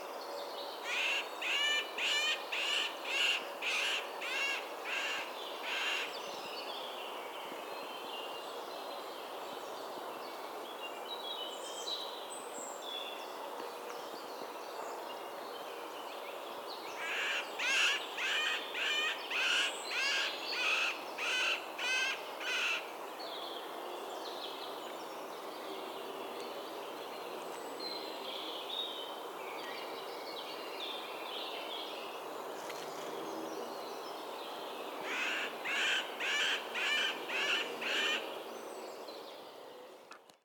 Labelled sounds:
Middle Spotted Woodpecker (Dendrocoptes medius)
- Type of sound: song
- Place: Corcelles-Cormondrèche, Boudry, Canton of Neuchâtel, Switzerland
- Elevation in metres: 700
- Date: 2021-04-11 13:30